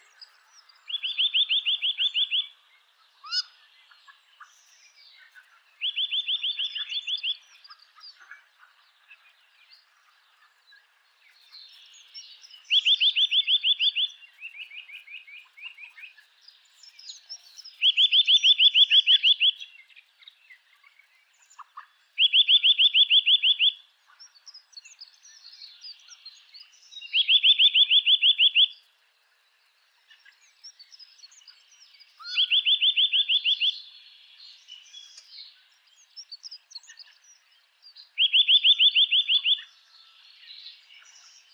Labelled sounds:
Eurasian Nuthatch (Sitta europaea)
- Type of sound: song
- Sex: male
- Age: adult
- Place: Čížkov, Plzeň-South District, Plzeň Region, Czech Republic
- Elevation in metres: 600
- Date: 2020-03-28 08:30